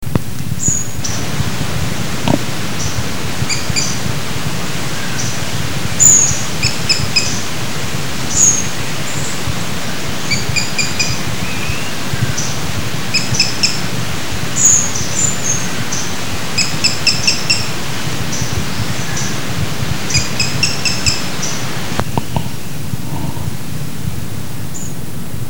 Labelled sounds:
Brown-breasted Bamboo Tyrant (Hemitriccus obsoletus)
- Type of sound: song
- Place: APA da Bocaina, Sertao da Bocaina, SP, Brazil
- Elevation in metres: 1200
- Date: 2007-08-25